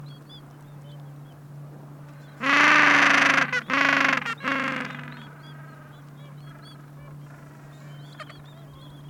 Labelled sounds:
Gentoo Penguin (Pygoscelis papua)
- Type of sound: call
- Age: adult
- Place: Cuverville Island, Antarctic Peninsula, Antarctica
- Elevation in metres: 0
- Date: 2017-01-17 12:00